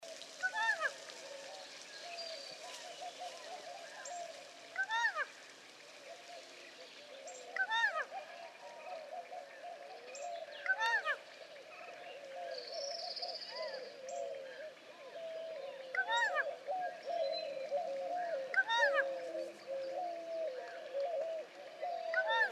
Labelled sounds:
Sinaloa Crow (Corvus sinaloae)
- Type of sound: call
- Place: Los Hornos, Cajeme, Sonora, Mexico
- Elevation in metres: 40
- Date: 2018-05-08 18:20